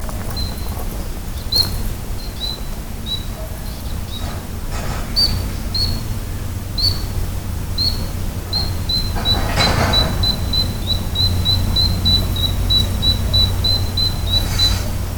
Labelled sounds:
Dwarf Tinamou (Taoniscus nanus)
- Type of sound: alarm call
- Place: Cristalina, Goiás, Brazil
- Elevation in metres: 1200
- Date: 2008-10-06 05:00
- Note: Rio São Bartolomeu com Ribeirão Furnas quase na divisa dos munícipios Luziânia/Cristalina- BR 040. Área com encostas de morros com gramínias esparsas entre a vegetaçao de cerrado sujo